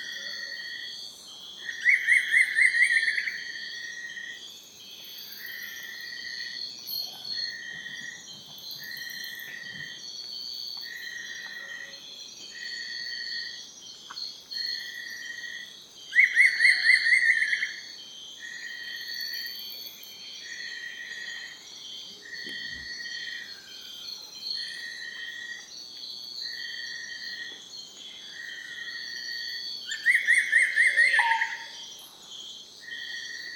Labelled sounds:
Amazonian Barred Woodcreeper (Dendrocolaptes certhia)
- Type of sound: dawn song